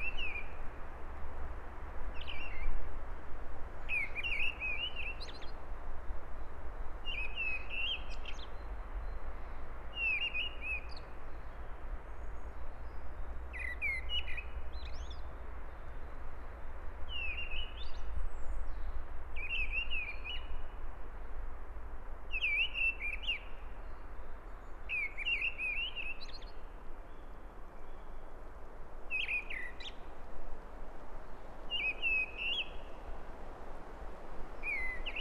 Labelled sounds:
Mistle Thrush (Turdus viscivorus)
- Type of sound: song